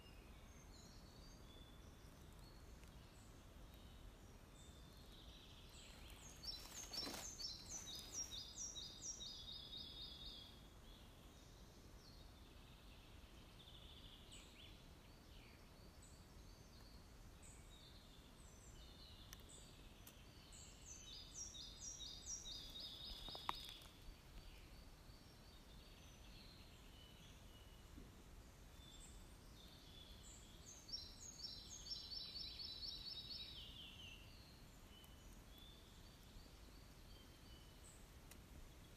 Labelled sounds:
Red-breasted Flycatcher (Ficedula parva)
- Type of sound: song